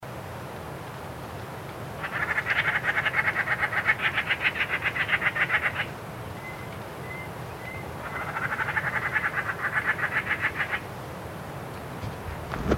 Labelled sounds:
Yellow-billed Cacique (Amblycercus holosericeus)
- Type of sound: scold
- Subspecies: australis
- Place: Zamora-Chinchipe: camp on Ventanilla-Christopher Parson trail, Reserva Tapichalaca, Ecuador
- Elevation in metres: 2400
- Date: 2005-09-16 07:00